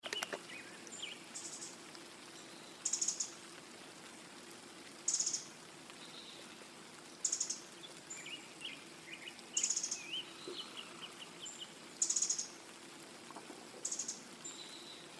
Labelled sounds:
Pacific Wren (Troglodytes pacificus)
- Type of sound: call
- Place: Sequim, Clallam County, Washington, United States
- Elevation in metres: 30
- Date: 2018-06-04 11:30
- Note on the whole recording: A flock of 4 four fledglings of a family were feeding in a thicket and probably a parent was giving the warning call. See comments by a couple of people. I thought the bird was larger in size